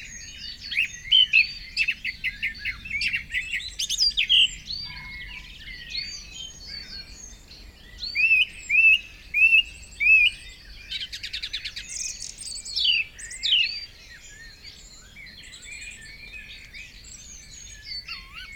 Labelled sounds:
Song Thrush (Turdus philomelos)
- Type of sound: song